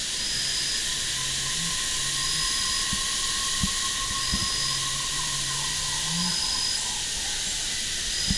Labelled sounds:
Sira Curassow (Pauxi koepckeae)
- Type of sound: song
- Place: Cerros del Sira, Peru
- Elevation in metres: 1400
- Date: 2016-09-09 10:00
- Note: Sunny clear day; heard just before a brown female morphotype was recorded carrying out a 'barking' alarm call, but a black normal colored individual was also observed moving away